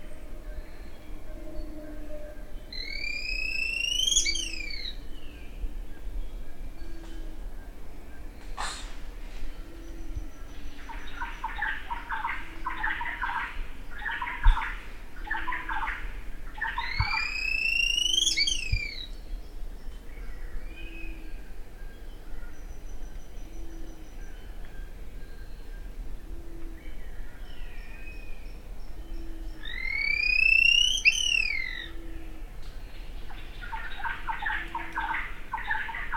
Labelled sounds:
White-crested Spadebill (Platyrinchus platyrhynchos)
- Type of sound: song